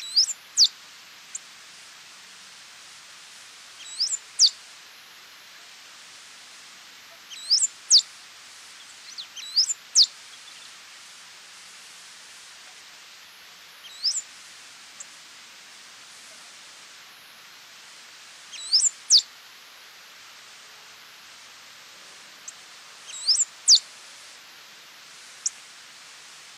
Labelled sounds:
Pampa Finch (Embernagra platensis)